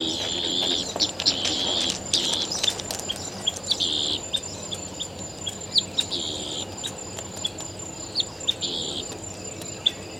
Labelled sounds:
Cut-throat Finch (Amadina fasciata)
- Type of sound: call
- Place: Hoedspruit, South Africa
- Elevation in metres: 550
- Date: 2021-02-04 06:30
- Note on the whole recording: Guineafowl making a buzzing sound in foreground while feeding